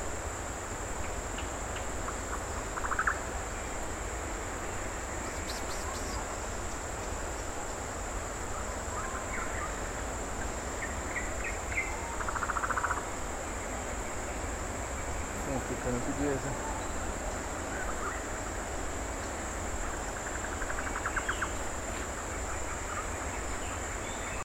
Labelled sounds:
Western Nicator (Nicator chloris)
- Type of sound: song